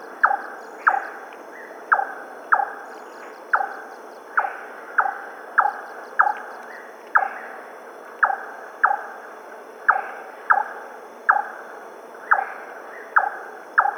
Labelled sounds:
Large-tailed Nightjar (Caprimulgus macrurus)
- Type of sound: song